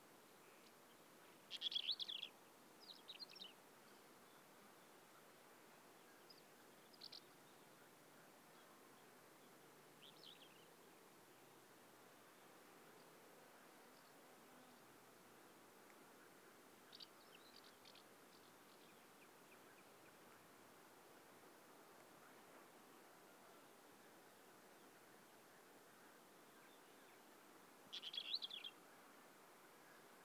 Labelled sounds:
Pied Wheatear (Oenanthe pleschanka)
- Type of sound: song
- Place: Kurty, Ile District, Kazakhstan
- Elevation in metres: 520
- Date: 2022-06-13 18:53